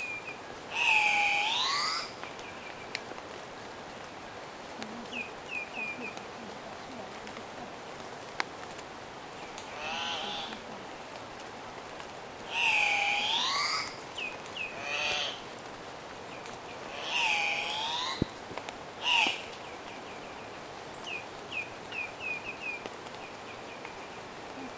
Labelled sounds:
Andean Cock-of-the-rock (Rupicola peruvianus)
- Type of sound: call